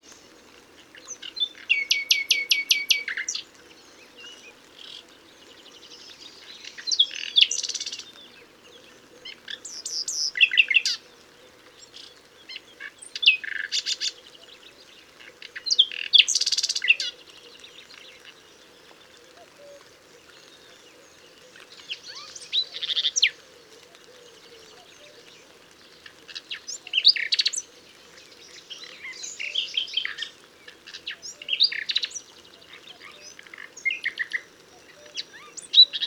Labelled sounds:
Common Nightingale (Luscinia megarhynchos)
- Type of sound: call, song
- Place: PN de Monfrague, Extremadura, Spain
- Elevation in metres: 280
- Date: 2013-04-03 12:31